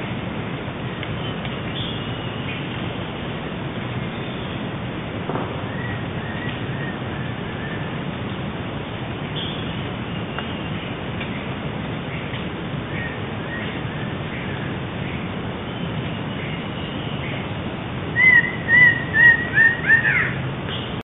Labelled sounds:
Mouse-colored Antshrike (Thamnophilus murinus)
- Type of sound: song